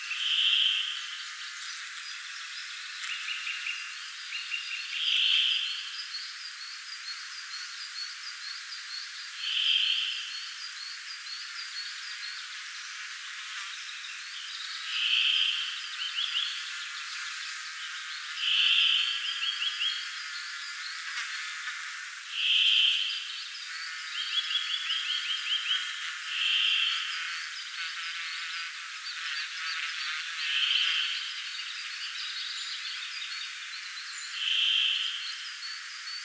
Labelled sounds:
Brambling (Fringilla montifringilla)
- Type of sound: call
- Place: Baikal Ringing Station, Tankhoy, Irkutsk, Russian Federation
- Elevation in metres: 440
- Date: 2018-06-09 09:28